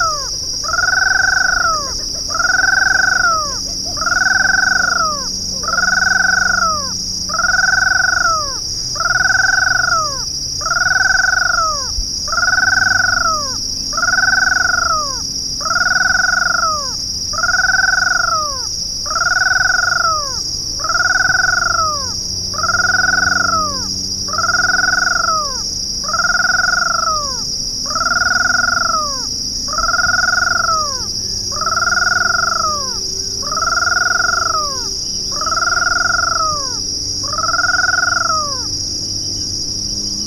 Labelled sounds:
Ash-throated Crake (Mustelirallus albicollis)
- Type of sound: song